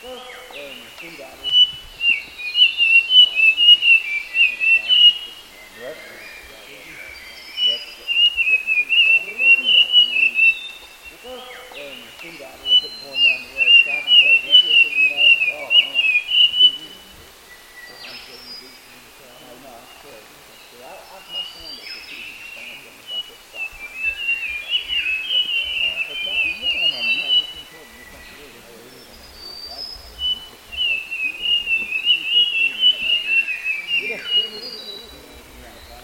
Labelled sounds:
Blue-fronted Blue Flycatcher (Cyornis hoevelli)
- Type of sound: song
- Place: Lore Lindu National Park, Sulawesi, Indonesia
- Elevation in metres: 1900
- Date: 2015-09-17 08:00